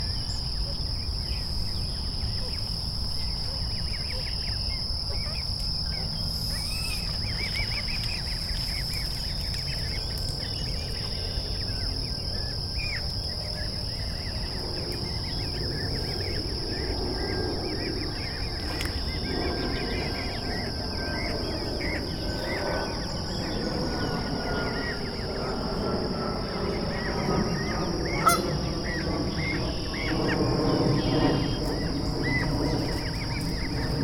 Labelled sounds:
Canada Goose (Branta canadensis)
- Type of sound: begging call
- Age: juvenile
- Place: Ernest Oros Nature Preserve, Avenel, New Jersey, United States
- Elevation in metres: 0
- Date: 2021-06-12 07:00
- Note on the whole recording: Freshwater Marsh